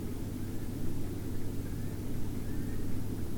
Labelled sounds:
Eurasian Curlew (Numenius arquata)
- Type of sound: nocturnal flight call
- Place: Great Britain (near Filey), North Yorkshire, England, United Kingdom
- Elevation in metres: 40
- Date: 2021-04-13 00:00